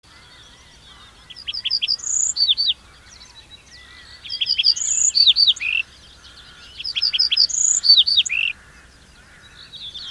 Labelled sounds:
Little Bunting (Emberiza pusilla)
- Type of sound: song
- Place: Zapolyarnyy rayon, Nenetskiy, Russian Federation
- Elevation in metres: 0
- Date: 2017-06-22 23:00